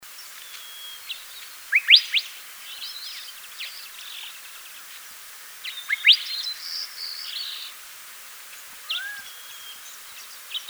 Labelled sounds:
Curve-billed Thrasher (Toxostoma curvirostre)
- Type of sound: call
- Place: Madera Reserve, Green Valley, Pima County, Arizona, United States
- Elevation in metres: 900
- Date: 2018-03-14 10:37